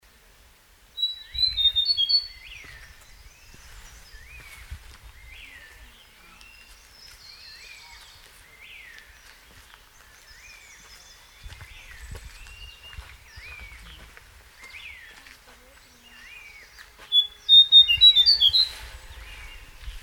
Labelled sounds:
Lesser Shortwing (Brachypteryx leucophris)
- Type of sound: song
- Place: Phadamchen, East Sikkim, Sikkim, India
- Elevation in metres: 2200
- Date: 2019-04-20 08:55